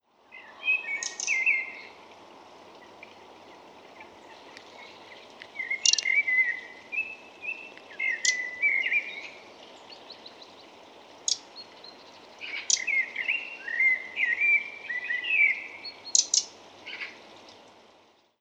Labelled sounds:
Eurasian Wren (Troglodytes troglodytes)
- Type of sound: call
- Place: Baggböle, Umeå, Västerbottens län, Sweden
- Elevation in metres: 10
- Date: 2021-03-26 07:00